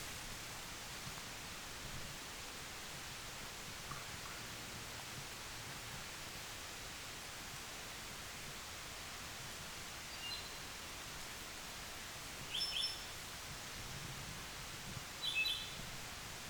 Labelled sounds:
Andean Solitaire (Myadestes ralloides)
- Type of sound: song